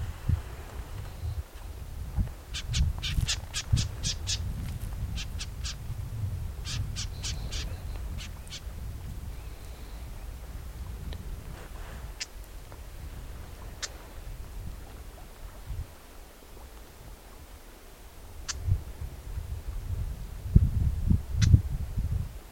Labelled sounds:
Wren-like Rushbird (Phleocryptes melanops)
- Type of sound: call
- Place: Laguna Paso, Torres de Paine, Ultima Esperanza, Región de Magallanes y de la Antártica Chilena, Chile
- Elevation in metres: 100
- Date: 2017-04-07 19:13